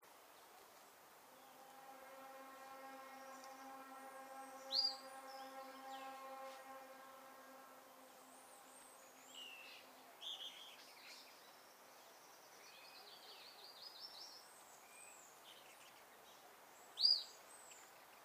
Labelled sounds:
Sierran Elaenia (Elaenia pallatangae)
- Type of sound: song
- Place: Santuario Historico Machu Picchu, Urubamba, Cuzco, Peru
- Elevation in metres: 2300
- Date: 2013-08-03 07:00
- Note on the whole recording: Matorral escaleras de acceso a Machu pichu